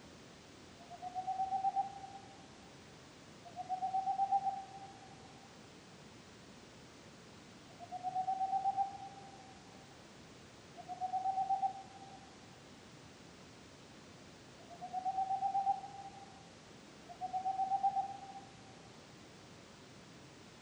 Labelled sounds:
Boreal Owl (Aegolius funereus)
- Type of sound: song